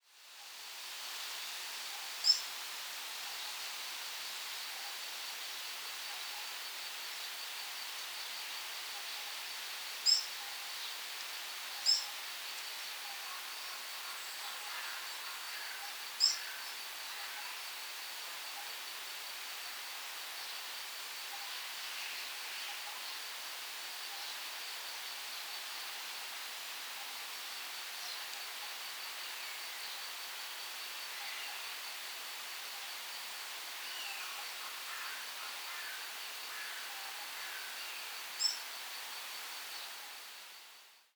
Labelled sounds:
Common Chiffchaff (Phylloscopus collybita)
- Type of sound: begging call
- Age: juvenile
- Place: Gemeinde Schlins (near Schlins), Feldkirch, Vorarlberg, Austria
- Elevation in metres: 550
- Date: 2021-07-04 11:00
- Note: garden - forest edge, recently fledged juveniles, just 1 or 2 days out of their nest